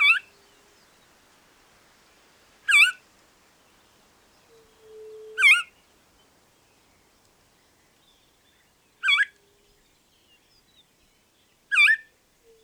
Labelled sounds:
Long-billed Thrasher (Toxostoma longirostre)